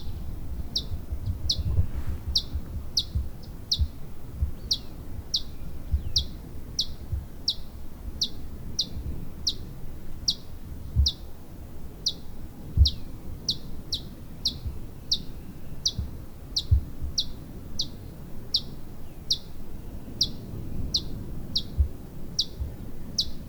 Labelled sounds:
Rufous-collared Sparrow (Zonotrichia capensis)
- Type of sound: alarm call
- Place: Reserva Natural Parque Jaime Duque, Colombia
- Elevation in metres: 2700
- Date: 2019-03-17 08:00